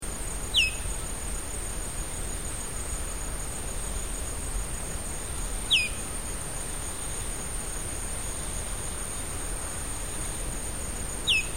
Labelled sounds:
Plumbeous Seedeater (Sporophila plumbea)
- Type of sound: call
- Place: Pampa de San Lorenzo, Riberalta, Beni, Bolivia
- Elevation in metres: 140
- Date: 1994-04-06 17:30
- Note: Certainty: 95%. A female perched on top of a little tree